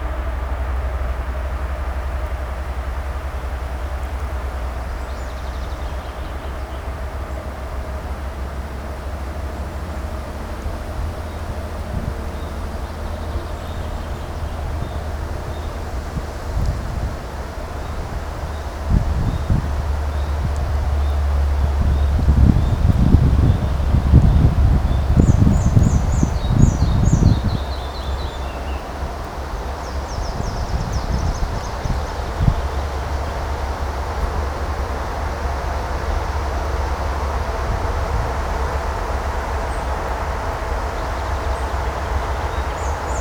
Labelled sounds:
Red-breasted Flycatcher (Ficedula parva)
- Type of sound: song